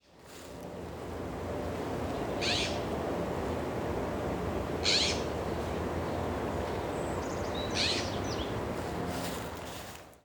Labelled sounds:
California Scrub Jay (Aphelocoma californica)
- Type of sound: call
- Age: adult
- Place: Oxbow Nature Study Area (near Reno), Washoe County, Nevada, United States
- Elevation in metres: 1400
- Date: 2022-09-09 10:01
- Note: Call - natural vocalization from a distant tree across a field with rabbit brush